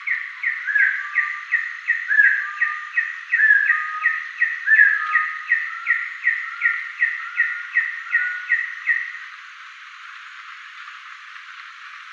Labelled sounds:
Malayan Partridge (Arborophila campbelli)
- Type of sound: call, duet, song
- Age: adult
- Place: Bukit Fraser, Raub, Pahang, Malaysia
- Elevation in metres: 1300
- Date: 2022-12-11 10:30